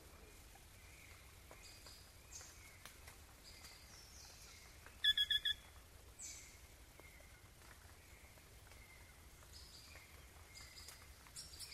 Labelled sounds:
Boa Nova Tapaculo (Scytalopus gonzagai)
- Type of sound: call
- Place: Fazenda Libertade, Boa Nova, Bahia, Brazil
- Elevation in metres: 850
- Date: 2012-07-19